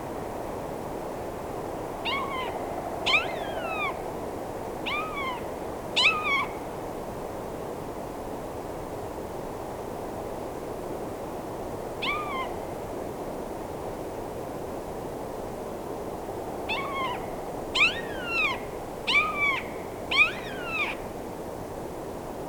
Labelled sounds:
Siberian Jay (Perisoreus infaustus)